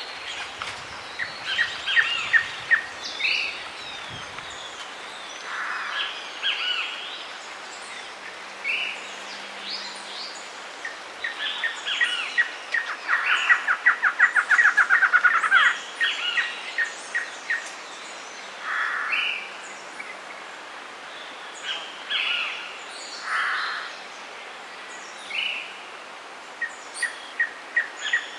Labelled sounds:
Barred Antshrike (Thamnophilus doliatus)
- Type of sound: song